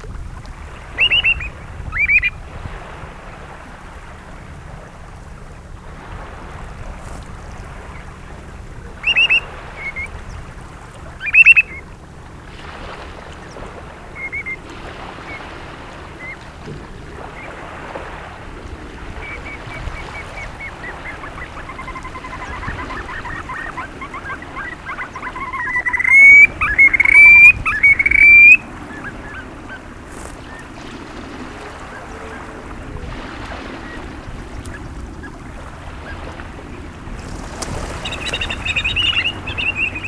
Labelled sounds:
Terek Sandpiper (Xenus cinereus)